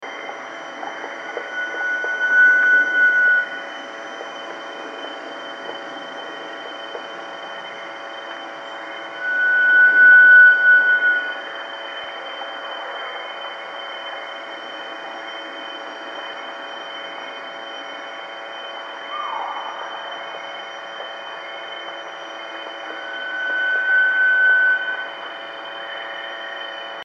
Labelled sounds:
Rail-babbler (Eupetes macrocerus)
- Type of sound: song
- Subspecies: macrocerus
- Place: River trail. Taman Negara, Pahang, Malaysia
- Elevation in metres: 100
- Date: 2010-03-15 10:00